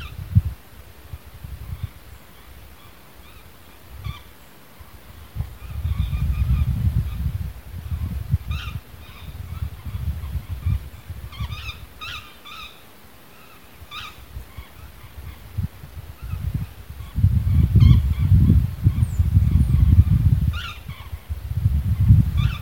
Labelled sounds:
Fuertes's Parrot (Hapalopsittaca fuertesi)